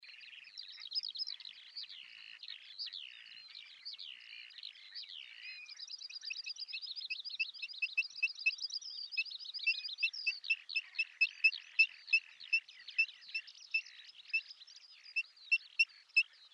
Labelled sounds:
Eurasian Dotterel (Charadrius morinellus)
- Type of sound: call, song
- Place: Pendle Hill near Barley, Lancashire, England, United Kingdom
- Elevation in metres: 520
- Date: 2020-05-15 06:00